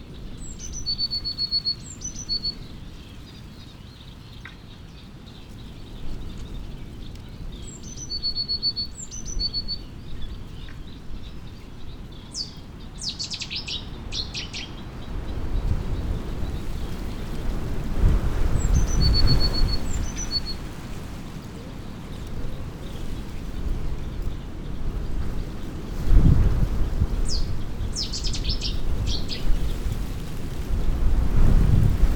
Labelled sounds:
Cetti's Warbler (Cettia cetti)
- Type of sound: song